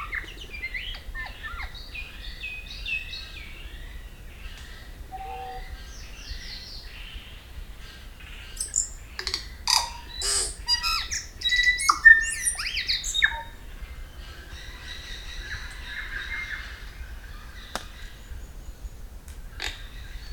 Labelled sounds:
Tui (Prosthemadera novaeseelandiae)
- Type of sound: song